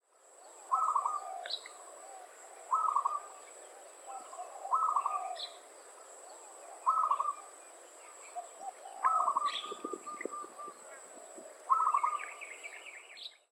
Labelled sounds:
Zebra Dove (Geopelia striata)
- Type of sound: song
- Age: adult
- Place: Sekinchan, Selangor, Malaysia
- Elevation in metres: 10
- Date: 2022-05-28 09:30